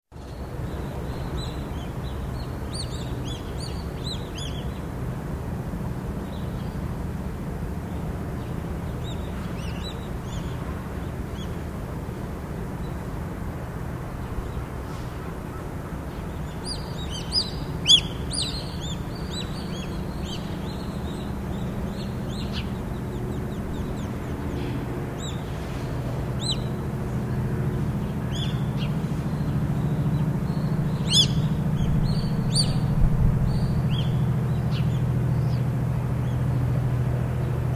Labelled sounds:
Alpine Swift (Tachymarptis melba)
- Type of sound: contact calls in flight
- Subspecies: melba
- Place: Galata, Istanbul, Turkey
- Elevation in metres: 80
- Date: 2007-04-25